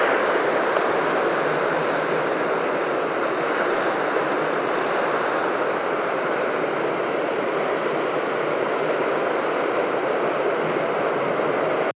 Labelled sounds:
Bohemian Waxwing (Bombycilla garrulus)
- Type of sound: flight call
- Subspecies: garrulus
- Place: Greifswalder Oie, Mecklenburg-Vorpommern, Germany
- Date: 2008-12-19